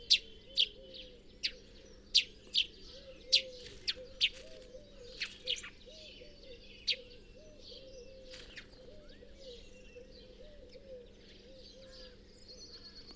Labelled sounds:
Eurasian Tree Sparrow (Passer montanus)
- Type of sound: call
- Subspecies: montanus
- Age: adult
- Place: Ryedale District (near Helperthorpe), North Yorkshire, England, United Kingdom
- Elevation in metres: 80
- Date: 2020-04-19 05:58
- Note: Tree sparrow call ... dpa 4060s in parabolic to MixPre3 ... not filtered ... background noise